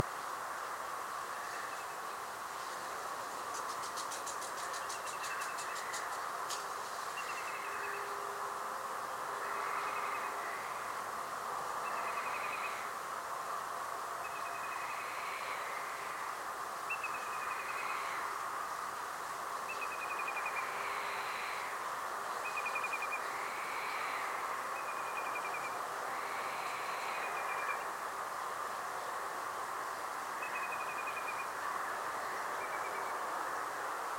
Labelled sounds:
Eurasian Whimbrel (Numenius phaeopus)
- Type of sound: flight call
- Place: Maarn, Utrechtse Heuvelrug, Utrecht, Netherlands
- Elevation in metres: 10
- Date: 2018-07-02 03:30